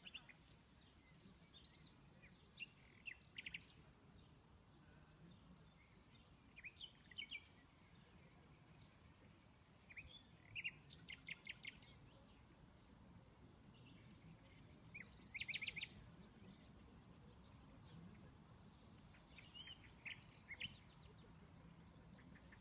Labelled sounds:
Common Nightingale (Luscinia megarhynchos)
- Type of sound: song